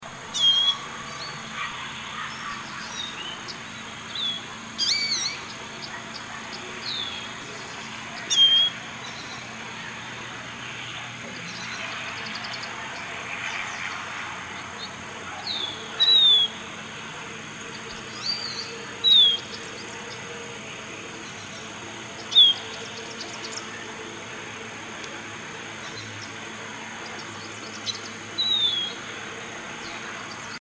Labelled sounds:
Lesser Goldfinch (Spinus psaltria)
- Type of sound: call
- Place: Pátzcuaro, Pátzcuaro, Michoacán, Mexico
- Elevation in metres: 2200
- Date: 2019-08-13 11:30